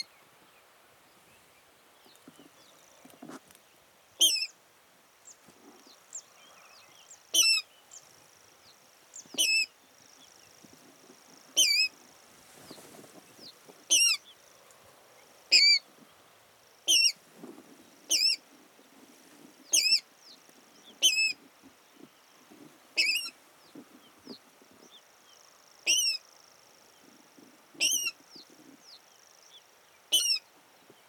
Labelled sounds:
Water Rail (Rallus aquaticus)
- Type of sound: alarm call